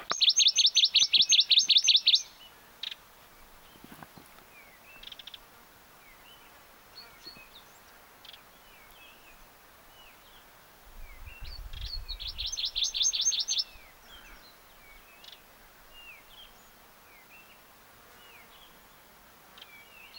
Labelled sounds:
Barratt's Warbler (Bradypterus barratti)
- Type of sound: call